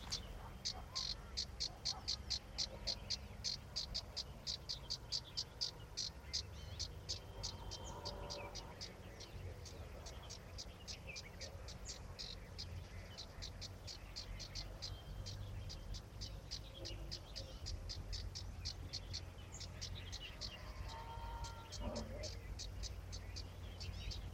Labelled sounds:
Aberrant Bush Warbler (Horornis flavolivaceus)
- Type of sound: call